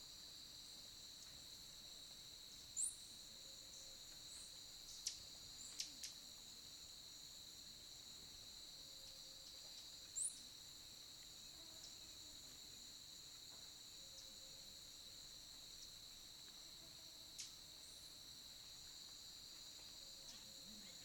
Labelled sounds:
Paradise Tanager (Tangara chilensis)